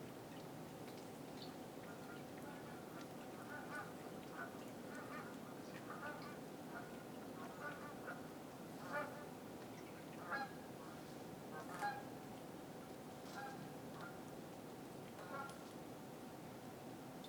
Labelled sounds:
Canada Goose (Branta canadensis)
- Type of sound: flight call
- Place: Ida Gerhard, Netherlands
- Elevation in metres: 10
- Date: 2021-09-14 02:02